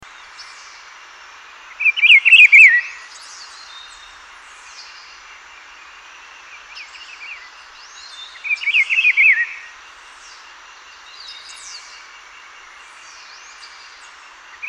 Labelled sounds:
Rufous-browed Peppershrike (Cyclarhis gujanensis)
- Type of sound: song
- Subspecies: gujanensis
- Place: river east bank, across Apiaapati lodge, upper Suriname, Sipaliwini, Suriname
- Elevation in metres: 80
- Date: 2019-08-01 07:30